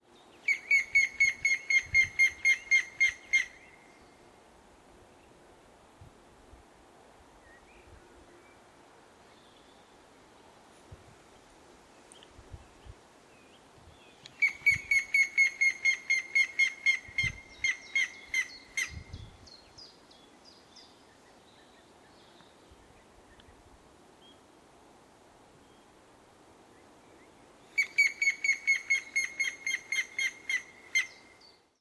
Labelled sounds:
Grey-headed Woodpecker (Picus canus)
- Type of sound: song
- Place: Tähtvere Parish, Tartu maakond, Estonia
- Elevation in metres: 50
- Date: 2016-05-13 18:30